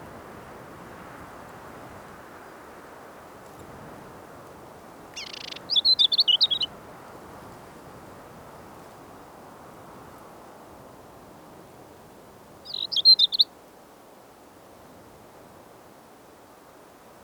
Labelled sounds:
African Desert Warbler (Curruca deserti)